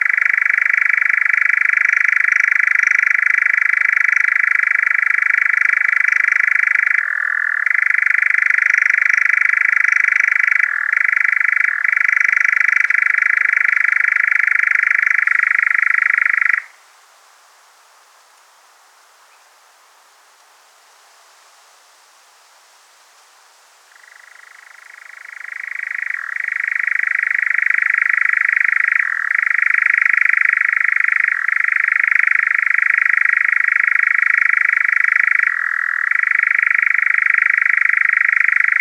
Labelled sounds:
European Nightjar (Caprimulgus europaeus)
- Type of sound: song
- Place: Rozendaal, Rozendaal, Gelderland, Netherlands
- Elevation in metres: 60
- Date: 2019-06-18 23:54